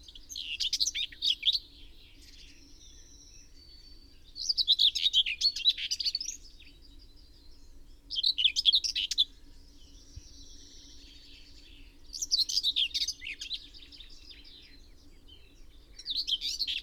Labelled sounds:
Common Whitethroat (Curruca communis)
- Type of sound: song